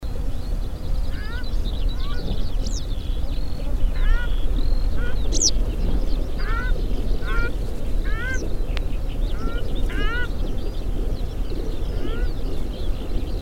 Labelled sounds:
Eastern Yellow Wagtail (Motacilla tschutschensis)
- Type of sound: flight call
- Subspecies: macronyx
- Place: Bayan Nuur, Mongolia
- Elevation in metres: 950
- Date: 2012-06-14 06:30